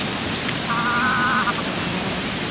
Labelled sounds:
Pink-footed Goose (Anser brachyrhynchus)
- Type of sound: call, flight call
- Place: Eastern Region, Iceland
- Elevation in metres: 440
- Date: 2018-08-02 09:00